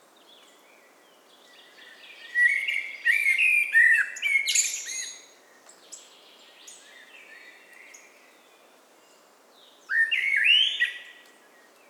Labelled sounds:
Common Blackbird (Turdus merula)
- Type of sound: song